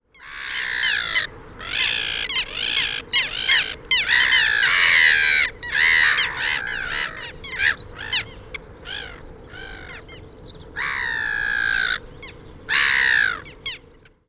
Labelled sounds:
Black-headed Gull (Chroicocephalus ridibundus)
- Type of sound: call, flight call, song
- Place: Järpen, Åre Municipality, Jämtlands län, Sweden
- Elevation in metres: 320
- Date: 2015-05-17 17:00